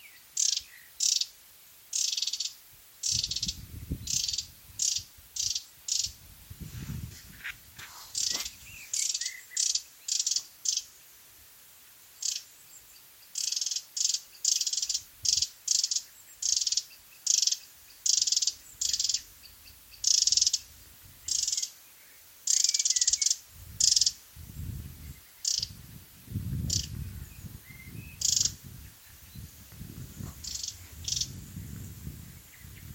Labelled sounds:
Moltoni's Warbler (Curruca subalpina)
- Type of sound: call
- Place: Regional Natural Park of Corsica (near Corte), Haute-Corse, Corse, France
- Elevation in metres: 400
- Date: 2019-05-04 13:30